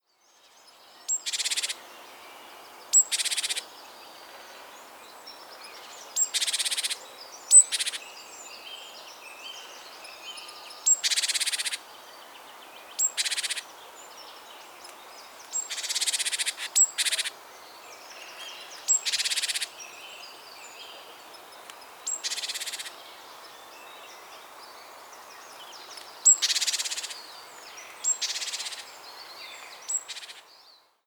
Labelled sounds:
Great Tit (Parus major)
- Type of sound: alarm call
- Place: Tychy, Tychy, śląskie, Poland
- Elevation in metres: 260
- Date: 2019-03-21 07:00